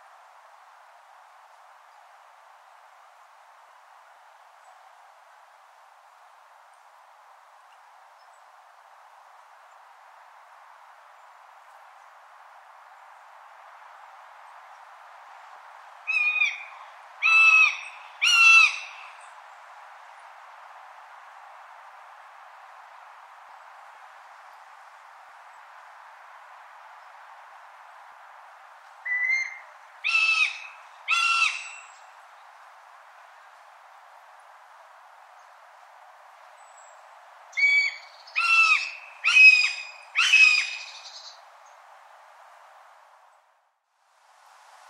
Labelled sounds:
Common Buzzard (Buteo buteo)
- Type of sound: begging call